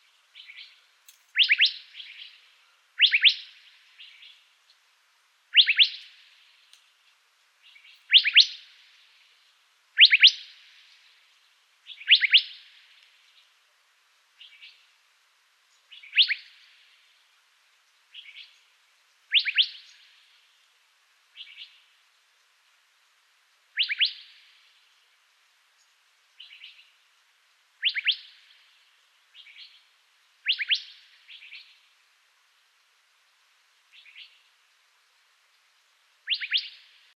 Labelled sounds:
Curve-billed Thrasher (Toxostoma curvirostre)